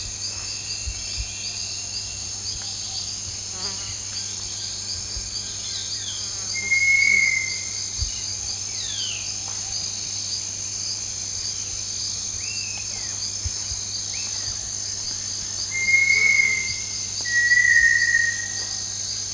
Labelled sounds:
Little Tinamou (Crypturellus soui)
- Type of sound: song